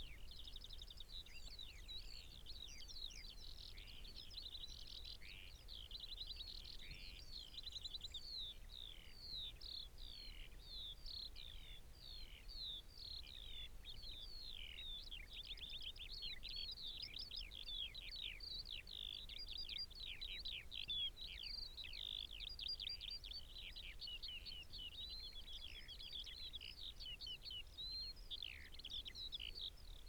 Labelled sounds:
Eurasian Skylark (Alauda arvensis)
- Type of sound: song